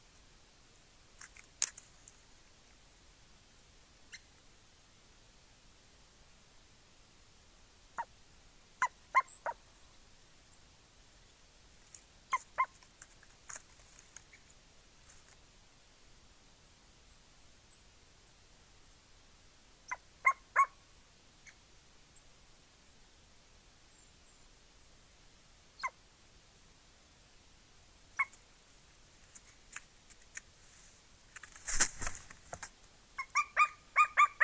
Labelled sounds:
Golden Eagle (Aquila chrysaetos)
- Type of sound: call